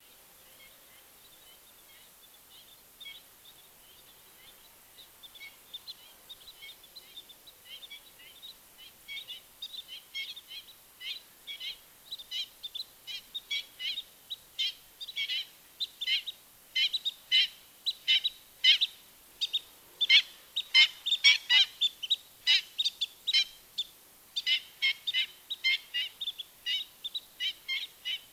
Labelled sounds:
Black-winged Stilt (Himantopus himantopus)